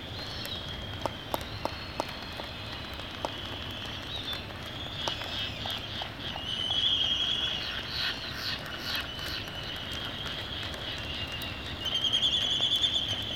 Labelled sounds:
Laysan Albatross (Phoebastria immutabilis)